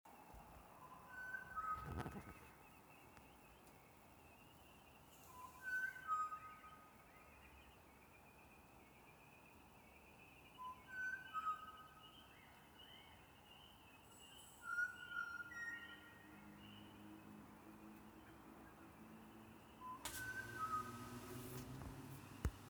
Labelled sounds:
Pied Butcherbird (Cracticus nigrogularis)
- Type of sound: call
- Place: Woolgoolga, Coffs Harbour City Council, New South Wales, Australia
- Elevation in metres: 20
- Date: 2018-09-27 04:30
- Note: This bird calls pre-dawn for approx 20-30 minutes each morning then stops. It has only two types of call as per the recording